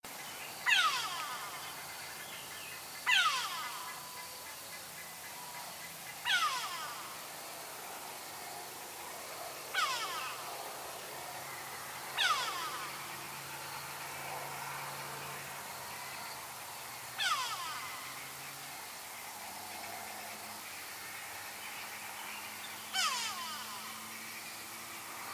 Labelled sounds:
Grey Go-away-bird (Crinifer concolor)
- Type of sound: call
- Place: Rustenburg, Bojanala, North West, South Africa
- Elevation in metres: 1100
- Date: 2015-12-11 07:30
- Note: Bird seen calling from a large tree in a suburban garden in early summer